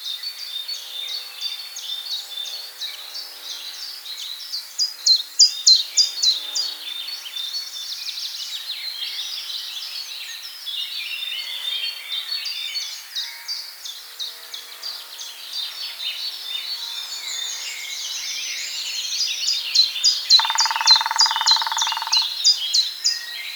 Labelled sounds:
Grey-headed Woodpecker (Picus canus)
- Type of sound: drumming